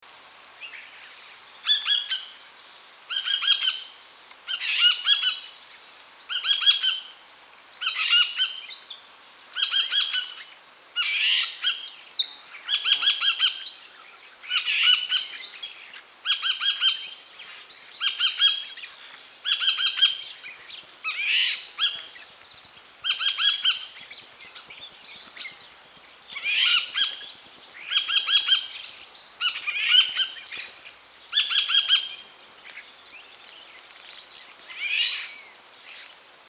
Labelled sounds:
Eurasian Golden Oriole (Oriolus oriolus)
- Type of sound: call
- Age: juvenile
- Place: Będgoszcz, Województwo zachodniopomorskie, Poland
- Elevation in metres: 10
- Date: 2018-07-03 17:30
- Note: between several call of female